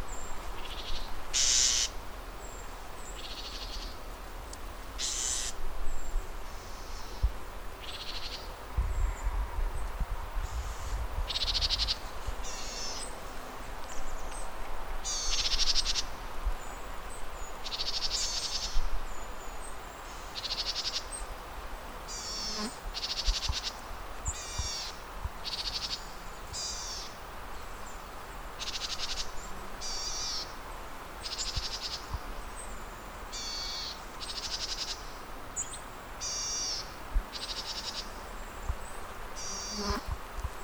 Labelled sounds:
House Wren (Troglodytes aedon)
- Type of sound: call